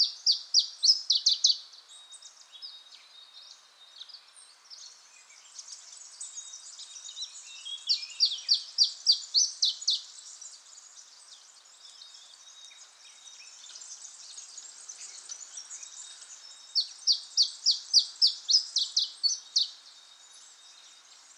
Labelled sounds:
Iberian Chiffchaff (Phylloscopus ibericus)
- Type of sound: song